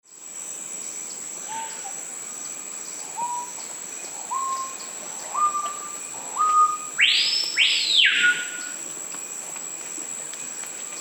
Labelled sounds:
Screaming Piha (Lipaugus vociferans)
- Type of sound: song
- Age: adult
- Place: Pantiacolla Lodge, Madre de Dios, Peru
- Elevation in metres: 420
- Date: 2019-09-28 10:41